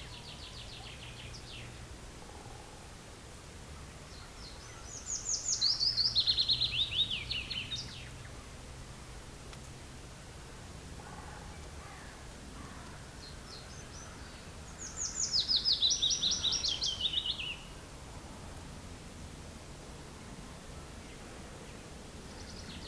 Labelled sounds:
Willow Warbler (Phylloscopus trochilus)
- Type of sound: song